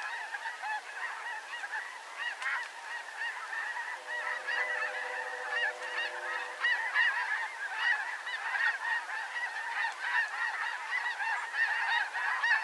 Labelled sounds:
Snow Goose (Anser caerulescens)
- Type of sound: call